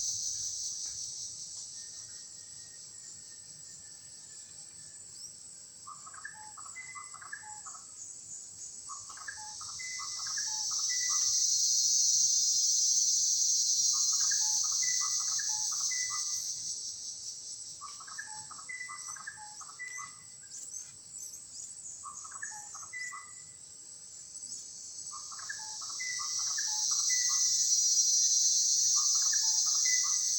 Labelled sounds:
Song Wren (Cyphorhinus phaeocephalus)
- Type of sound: song